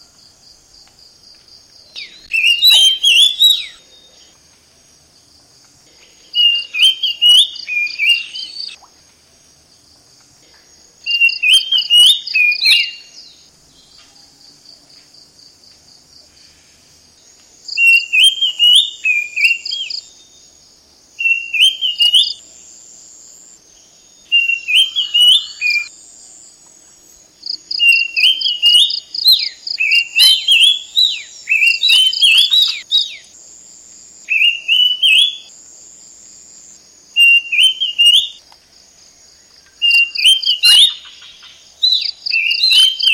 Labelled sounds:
White-chested Babbler (Pellorneum rostratum)